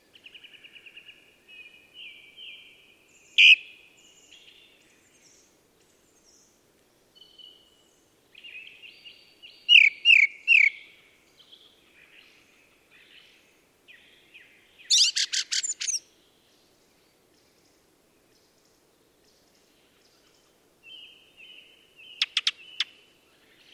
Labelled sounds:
Ring Ouzel (Turdus torquatus)
- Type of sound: song